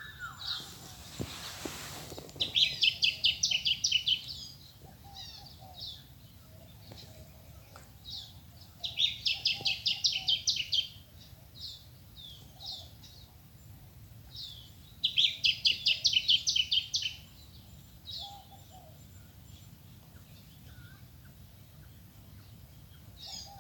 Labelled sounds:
Lemon-bellied Flyrobin (Microeca flavigaster)
- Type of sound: song